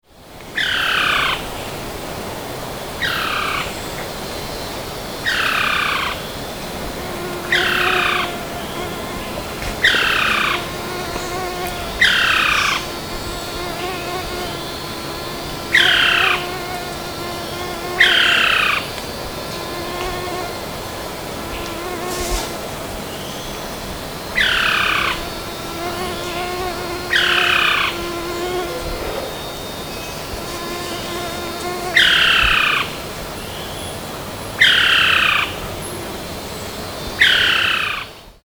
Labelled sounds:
Collared Trogon (Trogon collaris)
- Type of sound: call
- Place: Cusuco National Park, Honduras
- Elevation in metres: 1590
- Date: 2015-07-28 06:35
- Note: 'purring' call given by a single bird